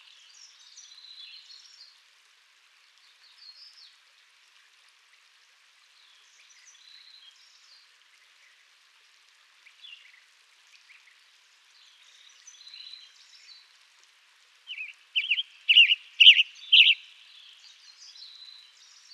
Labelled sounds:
Western Tanager (Piranga ludoviciana)
- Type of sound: song